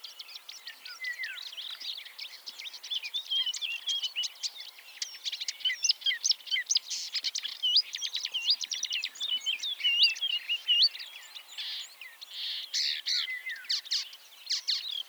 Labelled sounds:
Marsh Warbler (Acrocephalus palustris)